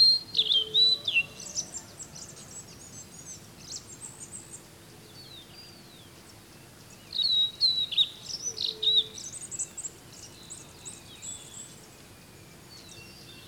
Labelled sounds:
Andean Slaty Thrush (Turdus nigriceps)